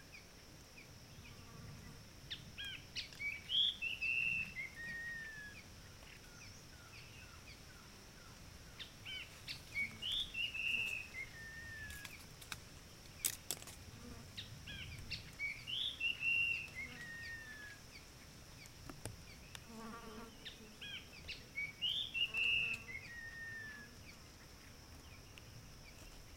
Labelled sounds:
Rufous-headed Parrotbill (Psittiparus bakeri)
- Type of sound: song